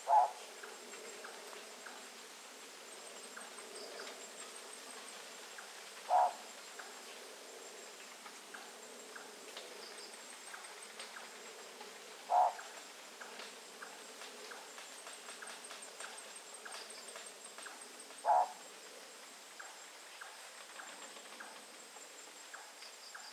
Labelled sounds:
Mantanani Scops Owl (Otus mantananensis)
- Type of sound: call